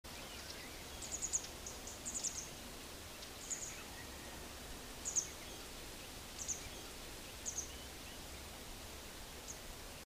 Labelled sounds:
Grey Wagtail (Motacilla cinerea)
- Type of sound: flight call
- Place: lora del río, sevilla, andalucía, Spain
- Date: 2015-12-05
- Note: El terreno consiste en un olivar avandonado de viejos árboles, parte de los cuales siguen vivos pero otros murieron en un antiguo incendio. A consecuencia del fuego hay ahora gran cantidad de jara que está colonizando pero también otras plantas como mirto, aulaga, lentisco, torbisco, zarzaparrilla, olivilla, y otros árboles como pinos, alguna coscoja y encinas